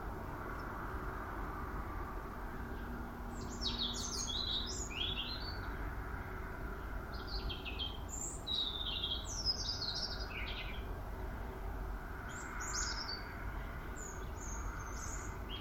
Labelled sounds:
European Robin (Erithacus rubecula)